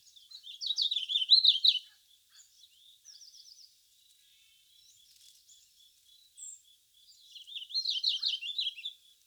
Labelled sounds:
Painted Whitestart (Myioborus pictus)
- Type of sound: song
- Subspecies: pictus
- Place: San Augustin Etla, camino al bosque, Mexico
- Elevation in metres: 1900
- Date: 2022-06-30 09:07